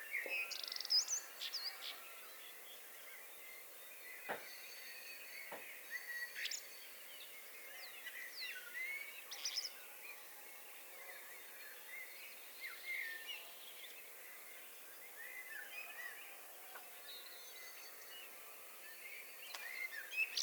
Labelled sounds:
Common Blackbird (Turdus merula)